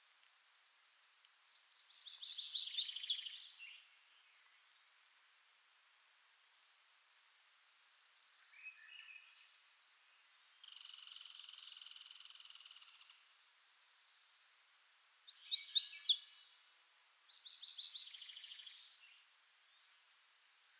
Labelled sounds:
Magnolia Warbler (Setophaga magnolia)
- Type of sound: song